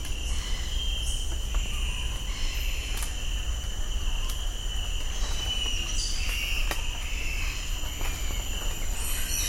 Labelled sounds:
Black-spotted Bare-eye (Phlegopsis nigromaculata)
- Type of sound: song
- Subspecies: paraensis
- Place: Parque Ecológico de Gunma, Santa Bárbara do Pará, Para, Brazil
- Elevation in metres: 30
- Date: 2013-05-19 07:30